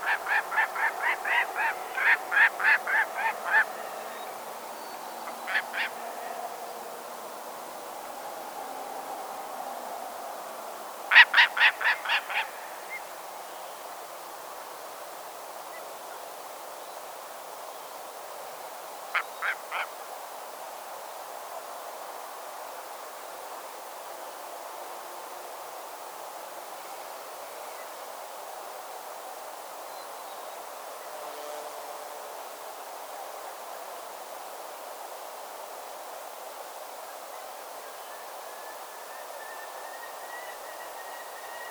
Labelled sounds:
Gyrfalcon (Falco rusticolus)
- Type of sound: flight call